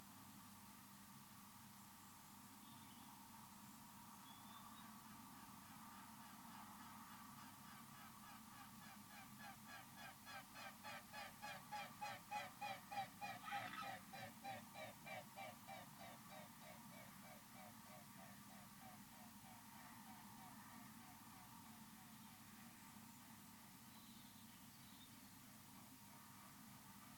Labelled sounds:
Mute Swan (Cygnus olor)
- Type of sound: call
- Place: Great Britain (near Kintore), Aberdeenshire, Scotland, United Kingdom
- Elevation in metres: 60
- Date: 2020-09-13 05:00